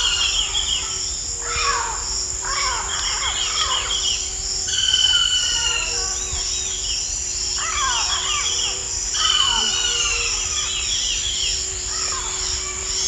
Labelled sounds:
Lemon-chested Greenlet (Hylophilus thoracicus)
- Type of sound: song